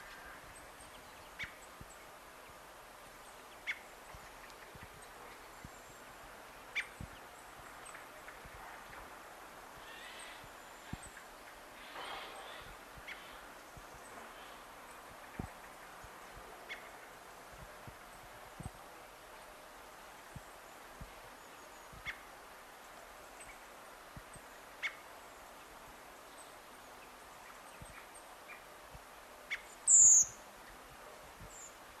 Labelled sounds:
Redwing (Turdus iliacus)
- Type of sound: call, flight call
- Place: Théville, Manche, Normandie, France
- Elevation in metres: 70
- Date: 2018-11-26 16:30
- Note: One bird resting on the canopy. Take off with two flight calls at the end of the recording